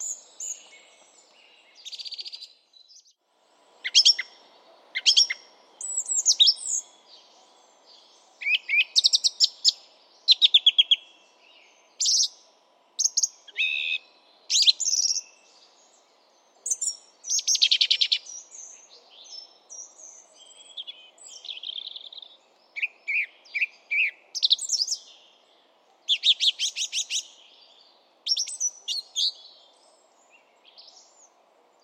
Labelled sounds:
Song Thrush (Turdus philomelos)
- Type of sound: song